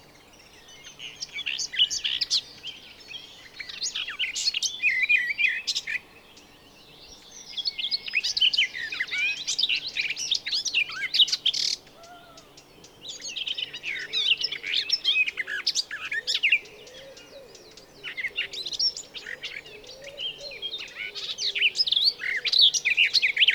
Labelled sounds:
Garden Warbler (Sylvia borin)